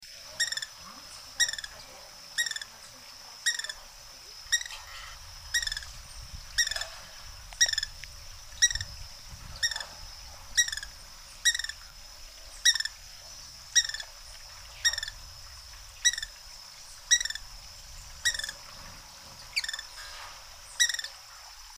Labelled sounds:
Brazilian Ruby (Clytolaema rubricauda)
- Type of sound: song
- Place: Ubatuba, SP. Folha Seca., Brazil
- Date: 2010-08-28 16:25